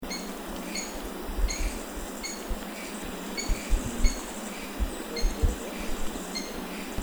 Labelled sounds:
White-bellied Tody-Tyrant (Hemitriccus griseipectus)
- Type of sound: call
- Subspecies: naumburgae
- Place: Murici, Alagoas, Brazil
- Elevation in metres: 110
- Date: 2012-11-21 09:00
- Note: FNJV 30323